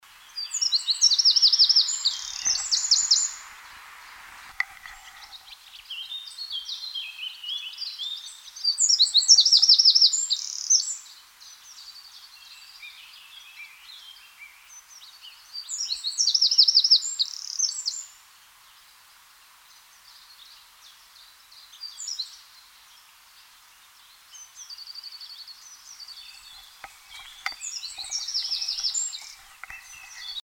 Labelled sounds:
Eurasian Wren (Troglodytes troglodytes)
- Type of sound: song
- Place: Haspelmoor, Oberbayern, Bayern, Germany
- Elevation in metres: 550
- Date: 2017-05-06 10:30